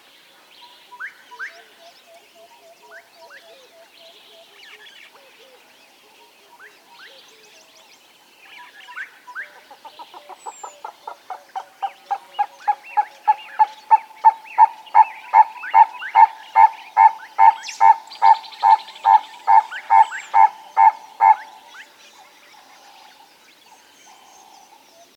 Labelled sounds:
Purple-crested Turaco (Gallirex porphyreolophus)
- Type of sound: song